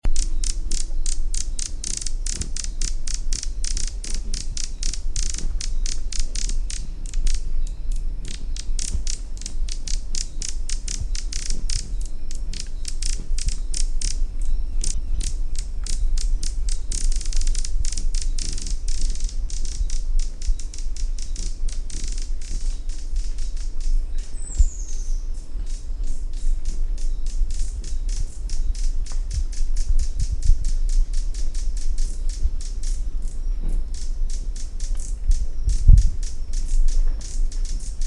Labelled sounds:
Sapphire-spangled Emerald (Chionomesa lactea)
- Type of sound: song
- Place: Ipaba, Ipaba, Minas Gerais, Brazil
- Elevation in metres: 240
- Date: 2015-07-12 10:00